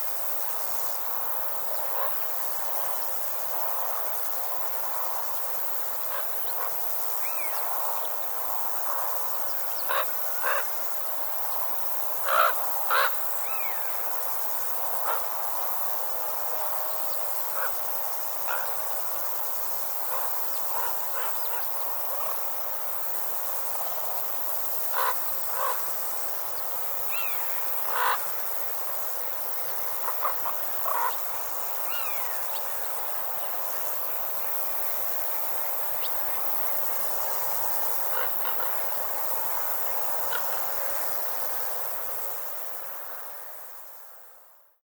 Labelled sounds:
Common Buzzard (Buteo buteo)
- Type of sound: flight call